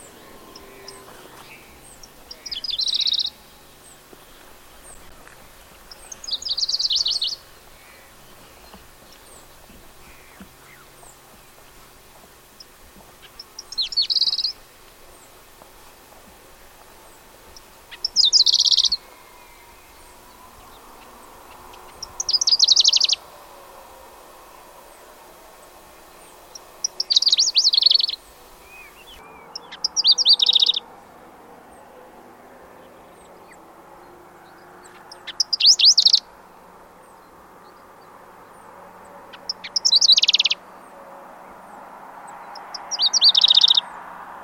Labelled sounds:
Yellow-streaked Warbler (Phylloscopus armandii)
- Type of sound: song